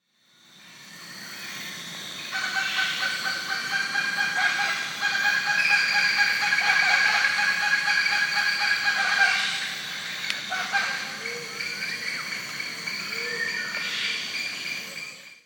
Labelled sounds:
Sulawesi Hornbill (Rhabdotorrhinus exarhatus)
- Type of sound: call
- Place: Sulawesi: Tangkoko lowlands, Indonesia
- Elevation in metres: 30
- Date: 2018-05-03 09:30